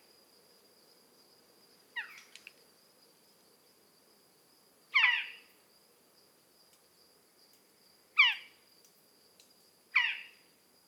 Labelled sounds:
Australian Owlet-nightjar (Aegotheles cristatus)
- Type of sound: call